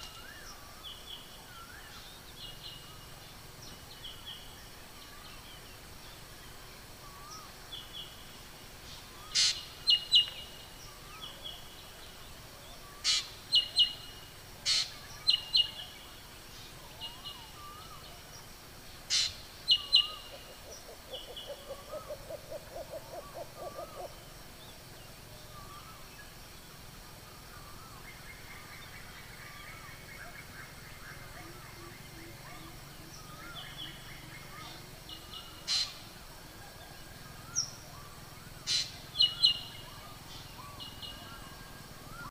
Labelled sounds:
Black Drongo (Dicrurus macrocercus)
- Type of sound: call